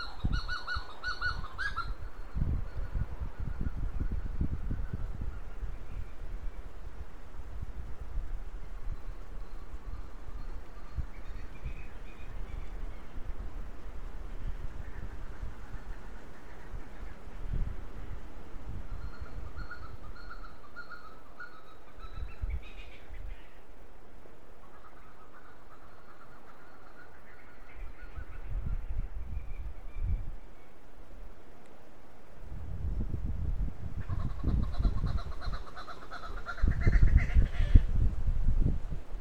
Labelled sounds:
Fluttering Shearwater (Puffinus gavia)
- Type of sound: song